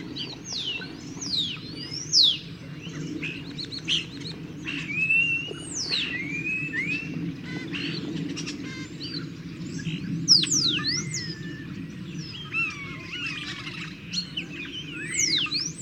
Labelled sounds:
Common Starling (Sturnus vulgaris)